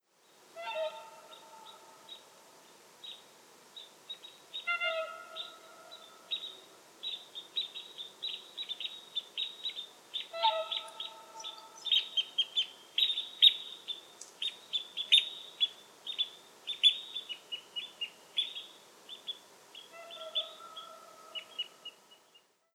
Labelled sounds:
Parrot Crossbill (Loxia pytyopsittacus)
- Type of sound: flight call
- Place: Degersjön, Umeå Municipality, Västerbottens län, Sweden
- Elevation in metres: 50
- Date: 2022-10-20 06:00